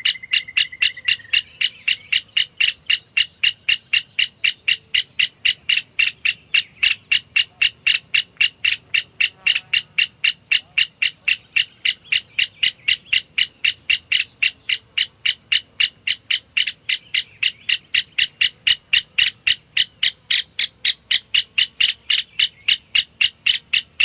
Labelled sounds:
Russet-crowned Crake (Rufirallus viridis)
- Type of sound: call